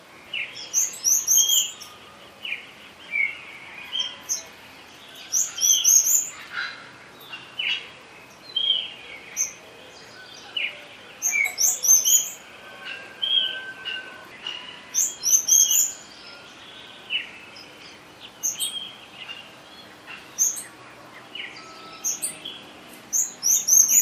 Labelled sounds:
Crowned Slaty Flycatcher (Griseotyrannus aurantioatrocristatus)
- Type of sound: song
- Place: Reserva do Setor Sítio de Recreio Caraíbas-Goiânia, Goiás, Brazil
- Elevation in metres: 750
- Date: 2020-10-03 5:47